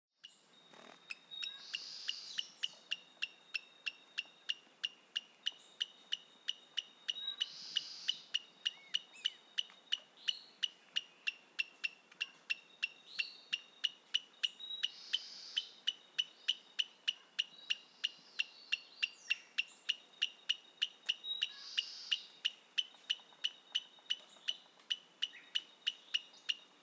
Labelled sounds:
Eared Pygmy Tyrant (Myiornis auricularis)
- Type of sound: song
- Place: Fazenda montes claros, Sao Jose dos Campos, state of Sao Paulo, Brazil
- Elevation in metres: 700
- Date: 2013-07-07 10:00